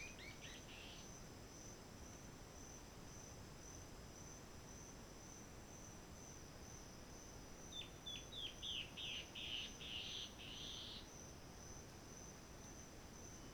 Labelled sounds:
Peruvian Warbling Antbird (Hypocnemis peruviana)
- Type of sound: song